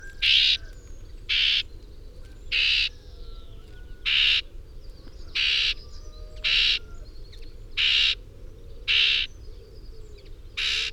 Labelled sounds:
Common Whitethroat (Curruca communis)
- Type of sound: call
- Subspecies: communis
- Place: Ryedale District (near Helperthorpe), North Yorkshire, England, United Kingdom
- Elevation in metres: 80
- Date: 2007-08-03